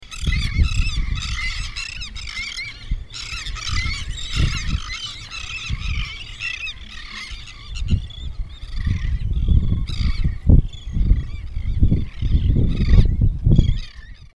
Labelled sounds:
West African Crested Tern (Thalasseus albididorsalis)
- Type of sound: call
- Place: Lagune de Somone, Senegal
- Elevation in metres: 0
- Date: 2012-07-14 11:00